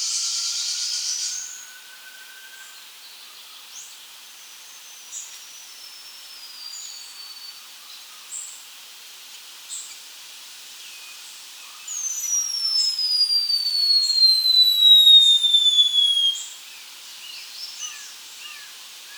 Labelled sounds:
Sharpbill (Oxyruncus cristatus)
- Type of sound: song